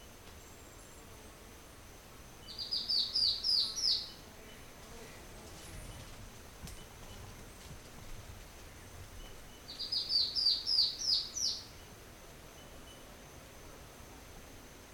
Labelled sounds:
Black-throated Antbird (Myrmophylax atrothorax)